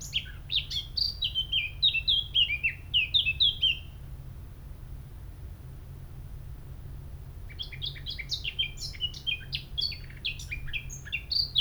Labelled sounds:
Eurasian Blackcap (Sylvia atricapilla)
- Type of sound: song